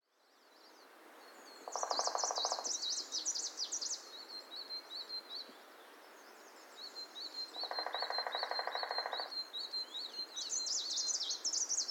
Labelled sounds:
Eurasian Three-toed Woodpecker (Picoides tridactylus)
- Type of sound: drumming
- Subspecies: tianschanicus
- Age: adult
- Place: Ili-Alatau NP, Karasay District, Almaty Province, Kazakhstan
- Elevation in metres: 2300
- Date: 2023-06-13 08:00